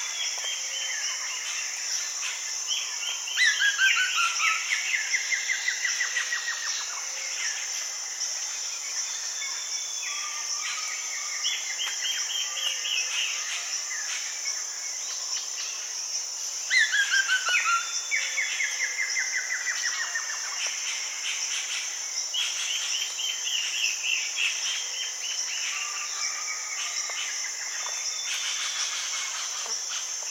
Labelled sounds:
Rufous Twistwing (Cnipodectes superrufus)
- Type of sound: song